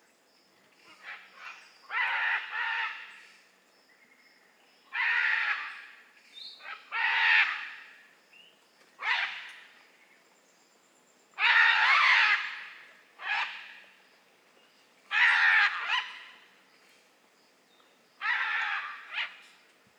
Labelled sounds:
Red-and-green Macaw (Ara chloropterus)
- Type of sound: call
- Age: adult
- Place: Sadiri Lodge, Bolivia
- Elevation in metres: 900
- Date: 2023-11-03 08:36
- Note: pair in flight